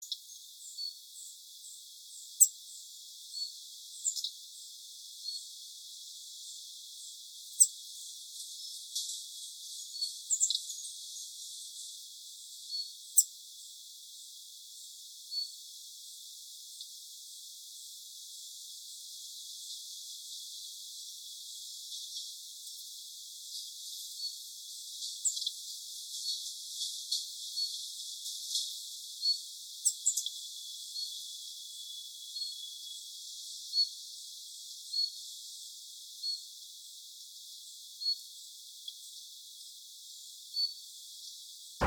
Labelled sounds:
Thrush Nightingale (Luscinia luscinia)
- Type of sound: alarm call, begging call
- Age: juvenile
- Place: Cheboksary, gorod Cheboksary, Республика Чувашская - Чувашия, Russian Federation
- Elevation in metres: 190
- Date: 2014-06-26 14:30